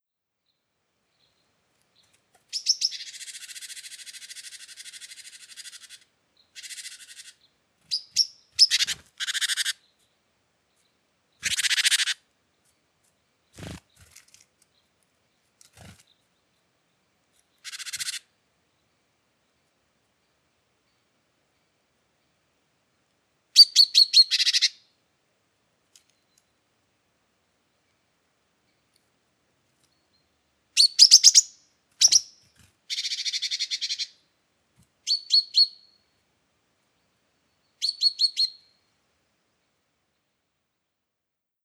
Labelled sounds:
Great Tit (Parus major)
- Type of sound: call
- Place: Stor-Bränntjärnmyran, Vindeln Municipality, Västerbottens län, Sweden
- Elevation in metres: 220
- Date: 2021-10-08 10:00